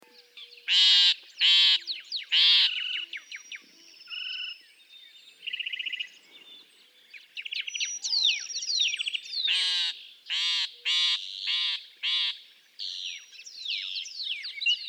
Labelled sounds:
Loggerhead Shrike (Lanius ludovicianus)
- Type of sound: call
- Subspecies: excubitorides
- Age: adult
- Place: Leslie Canyon National Wildlife Refuge, Cochise County, Arizona, United States
- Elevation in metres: 1400
- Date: 2020-07-04 04:51
- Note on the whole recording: calling at dawn from an area of 3-4 m mesquites in grassland, not seen